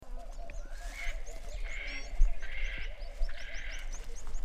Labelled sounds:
Clapperton's Spurfowl (Pternistis clappertoni)
- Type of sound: call
- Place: Tchede, Mayo-Danay, Extreme North, Cameroon
- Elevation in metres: 320
- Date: 1997-11-20 06:00